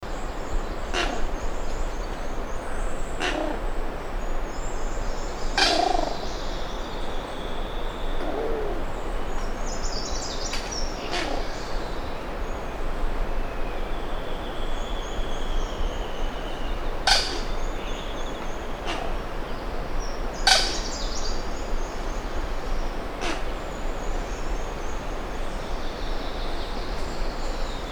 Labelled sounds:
Blue Coua (Coua caerulea)
- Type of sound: call
- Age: adult
- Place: Antsirabe, Sambava, Antsiranana Province, Madagascar
- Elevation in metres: 480
- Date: 2020-10-20 11:24